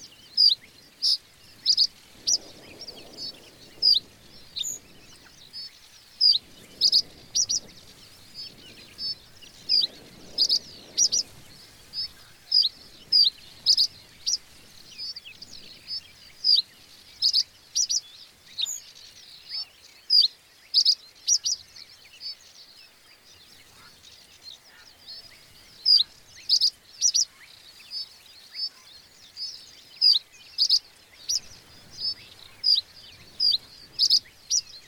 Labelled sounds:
Common Reed Bunting (Emberiza schoeniclus)